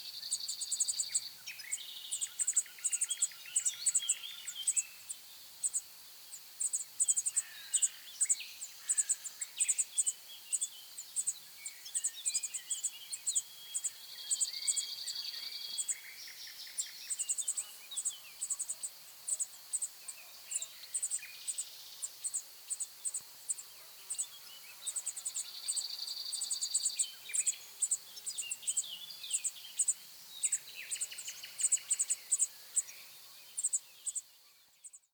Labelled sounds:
Cirl Bunting (Emberiza cirlus)
- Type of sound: begging call